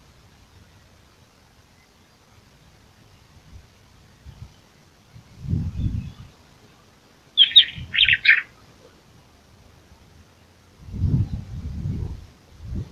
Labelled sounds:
Isabelline Wheatear (Oenanthe isabellina)
- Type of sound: song
- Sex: male
- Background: European ground squirrel (Spermophilus citellus)
- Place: Prechnika, Strelcha, Pazardzhik Province, Bulgaria
- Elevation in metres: 600
- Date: 2016-05-30 16:34